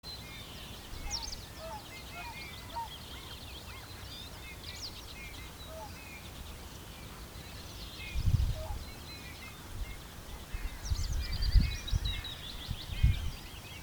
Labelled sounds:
Whooper Swan (Cygnus cygnus)
- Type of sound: flight call
- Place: Zapolyarnyy rayon, Nenetskiy, Russian Federation
- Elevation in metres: 0
- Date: 2017-06-22 22:30